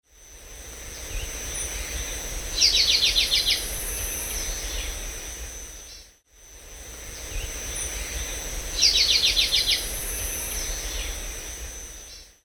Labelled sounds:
Lesser Greenlet (Pachysylvia decurtata)
- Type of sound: call
- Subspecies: minor
- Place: Esmeraldas: Playa de Oro, village and vicinity, Río Santiago, Ecuador
- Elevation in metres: 60